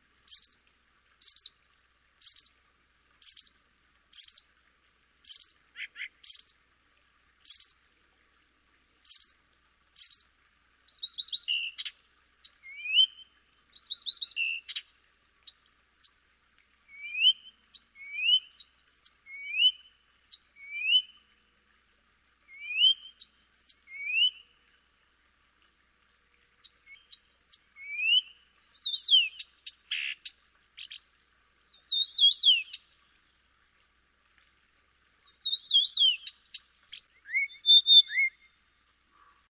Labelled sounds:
Blyth's Reed Warbler (Acrocephalus dumetorum)
- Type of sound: song